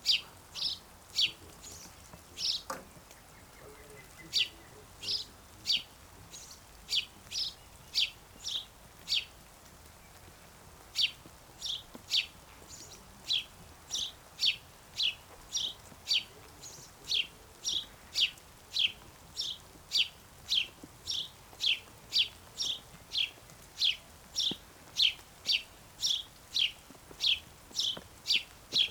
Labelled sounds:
House Sparrow (Passer domesticus)